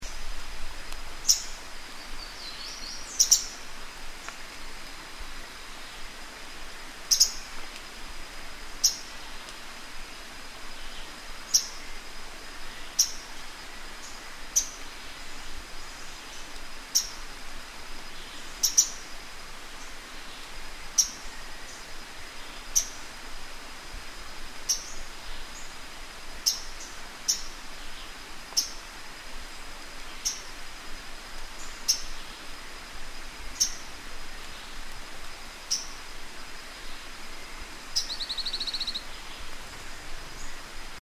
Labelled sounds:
Rufous-breasted Leaftosser (Sclerurus scansor)
- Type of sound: call, song
- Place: RPPN Prima Luna, Nova Trento, Santa Catarina, Brazil
- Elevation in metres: 300
- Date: 2014-01-12 7:00